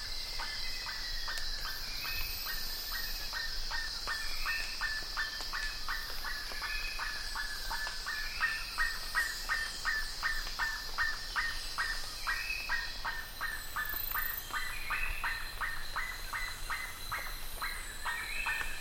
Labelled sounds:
Cauca Guan (Penelope perspicax)
- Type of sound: alarm call